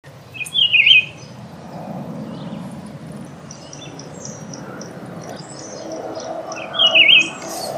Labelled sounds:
Rufous-browed Peppershrike (Cyclarhis gujanensis)
- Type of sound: song
- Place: Setor Samambaia, mata seca, perto da UFG-Agronomia, Goiânia-Goiás, Brazil
- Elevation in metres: 750
- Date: 2018-12-08 10:12